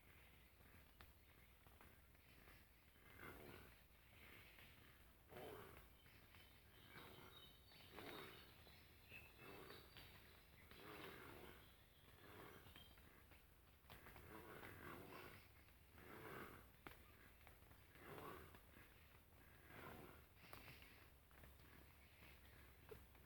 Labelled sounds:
Horned Guan (Oreophasis derbianus)
- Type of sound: alarm call